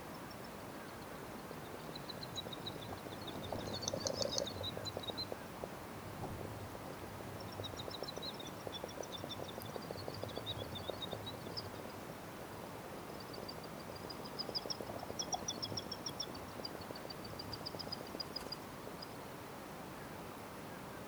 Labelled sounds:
Great Snipe (Gallinago media)
- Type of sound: song